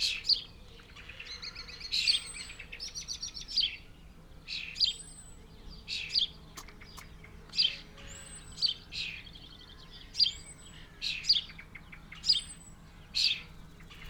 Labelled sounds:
Common Starling (Sturnus vulgaris)